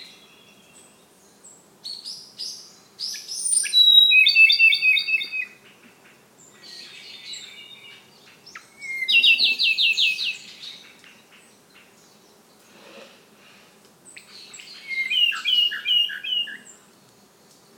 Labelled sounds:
Ryukyu Robin (Larvivora komadori)
- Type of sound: song